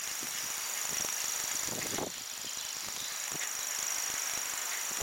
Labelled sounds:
Common Grasshopper Warbler (Locustella naevia)
- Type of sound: song
- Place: Amsterdam, Amsterdam, Noord-Holland, Netherlands
- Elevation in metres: 0
- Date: 2012-04-27 12:00